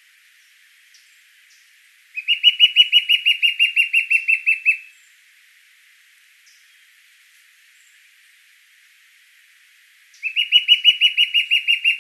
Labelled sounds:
Western Fire-eye (Pyriglena maura)
- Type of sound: song